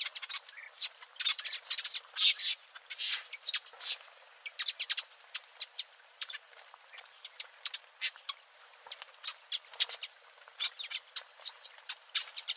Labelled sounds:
Black-headed Weaver (Ploceus melanocephalus)